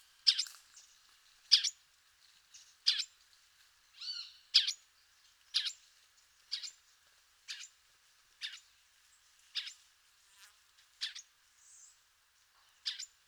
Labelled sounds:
White-throated Towhee (Melozone albicollis)
- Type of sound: call
- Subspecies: albicollis
- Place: San Pablo Etla, San Pablo Etla, Oaxaca, Mexico
- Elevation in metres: 1700
- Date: 2020-12-20 10:00